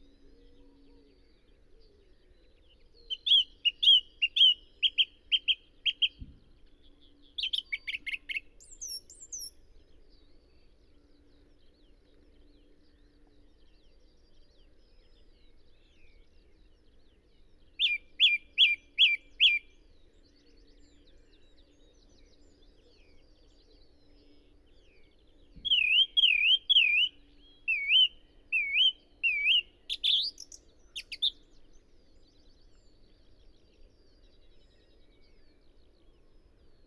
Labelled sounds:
Song Thrush (Turdus philomelos)
- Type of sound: song